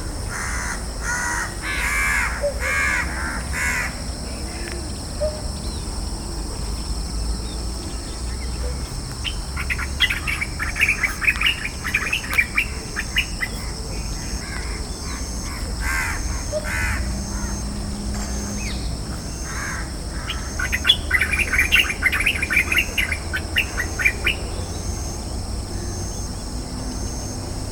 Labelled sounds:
White-browed Bulbul (Pycnonotus luteolus)
- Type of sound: call